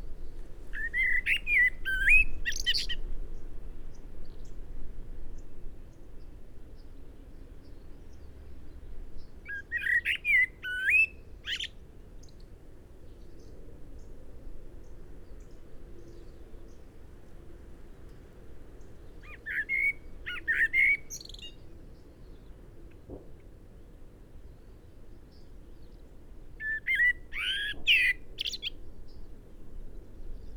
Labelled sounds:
Common Blackbird (Turdus merula)
- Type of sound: song